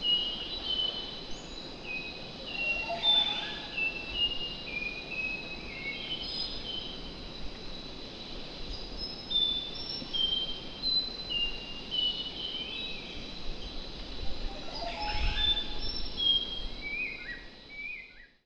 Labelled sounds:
Northern Nightingale-Wren (Microcerculus philomela)
- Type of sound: song